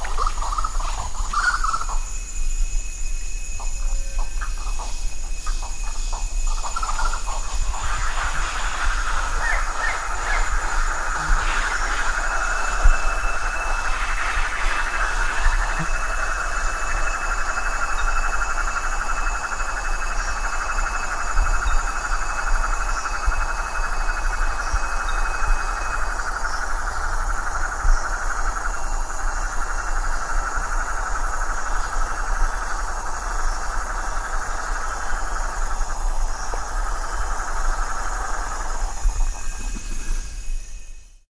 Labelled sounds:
Greater Ani (Crotophaga major)
- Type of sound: song?